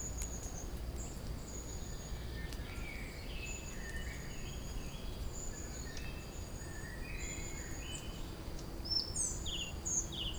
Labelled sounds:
Collared Flycatcher (Ficedula albicollis)